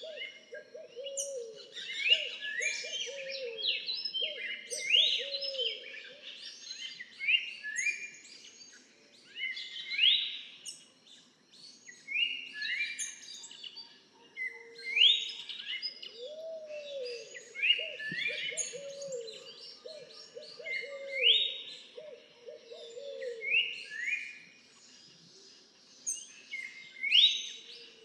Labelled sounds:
Cinnamon-bellied Saltator (Saltator grandis)